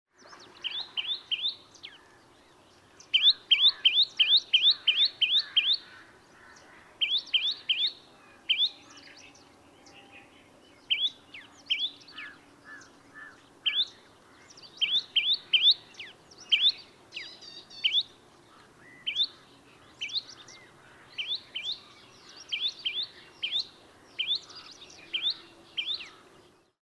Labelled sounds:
Common Tailorbird (Orthotomus sutorius)
- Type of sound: song
- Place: Keoladeo National Park, Bharatpur, Rajasthan, India
- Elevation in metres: 170
- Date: 2019-02-19 10:00